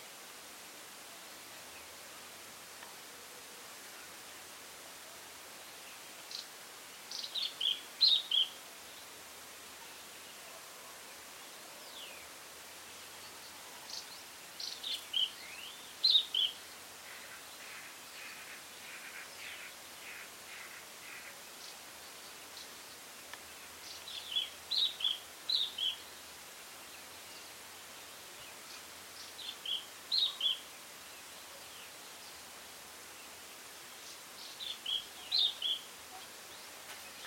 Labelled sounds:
Long-billed Crombec (Sylvietta rufescens)
- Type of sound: call